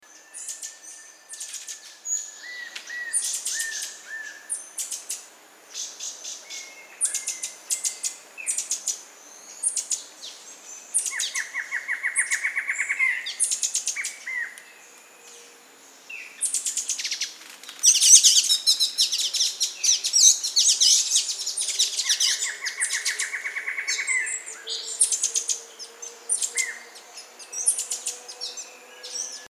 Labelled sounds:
White-shouldered Tanager (Loriotus luctuosus)
- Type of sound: call, song
- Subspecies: nitidissimus
- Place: Carara NP Loop trail, Costa Rica
- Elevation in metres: 90
- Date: 2016-11-20 13:04